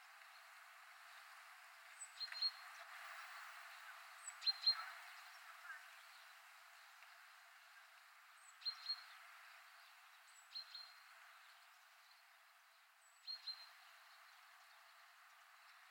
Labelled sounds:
Great Tit (Parus major)
- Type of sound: song